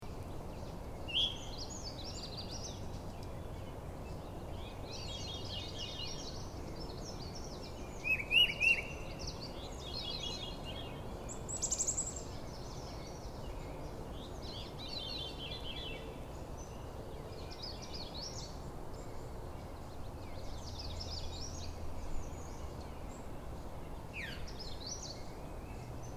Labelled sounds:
Veery (Catharus fuscescens)
- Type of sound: call, flight call, song
- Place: Northborough, Worcester County, Massachusetts, United States
- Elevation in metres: 80
- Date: 2014-05-18 07:30
- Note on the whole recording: Veery perched 10 meters high in deciduous tree giving an almost bewildering array of call notes. Bird also sang a bit. Most of these are flight calls and standard "veer" calls, but wow what a variation. Recording cropped but otherwise unedited